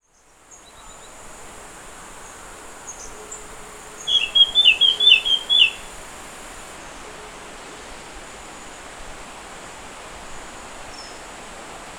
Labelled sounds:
Eurasian Blackcap (Sylvia atricapilla)
- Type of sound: song
- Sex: male
- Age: adult
- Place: Camping La rivière aux Papillons (near Aspet), Haute-Garonne, Occitanie, France
- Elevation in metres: 440
- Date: 2023-07-28 19:30